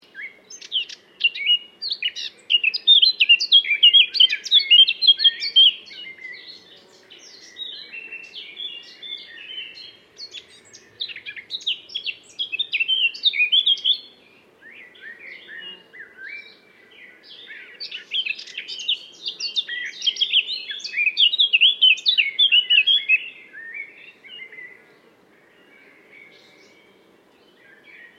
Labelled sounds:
Eurasian Blackcap (Sylvia atricapilla)
- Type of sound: song
- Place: Tg. Mures, Transylvania, Romania
- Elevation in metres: 450
- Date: 2009-05-19 16:05